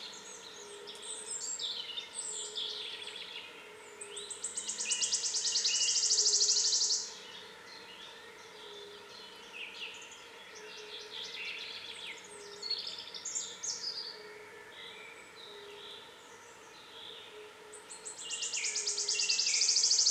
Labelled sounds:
Wood Warbler (Phylloscopus sibilatrix)
- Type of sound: song